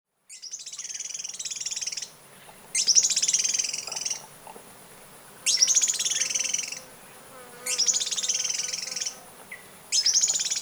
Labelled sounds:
White-lored Tyrannulet (Ornithion inerme)
- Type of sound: canto
- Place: RPPN Estação Veracel, Porto Seguro-BA, Bahia, Brazil
- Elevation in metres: 80
- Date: 2017-06-30 09:55